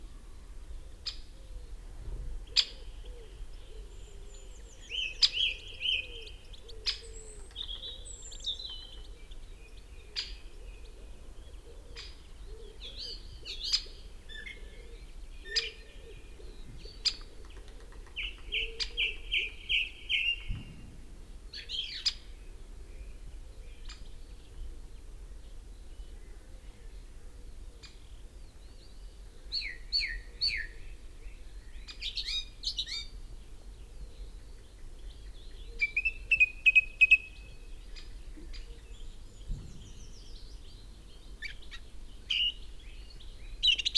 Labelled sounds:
Song Thrush (Turdus philomelos)
- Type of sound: song
- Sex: male
- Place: Ryedale District (near West Lutton), North Yorkshire, England, United Kingdom
- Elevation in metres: 100
- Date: 2012-05-05 09:37
- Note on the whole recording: Song thrush and great spottedwoodpecker soundscape ... not filtered ... parabolic ... started recording great spotted woodpecker calls ... then song thrush moved into recording